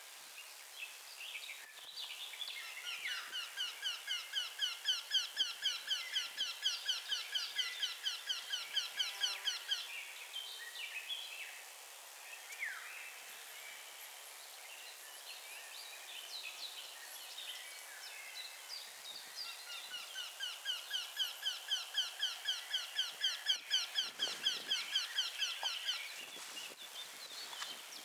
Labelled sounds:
Eurasian Wryneck (Jynx torquilla)
- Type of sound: song
- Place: Gmina Białowieża (near Teremiski), Hajnówka County, Podlaskie Voivodeship, Poland
- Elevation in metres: 150
- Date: 2022-05-11 08:00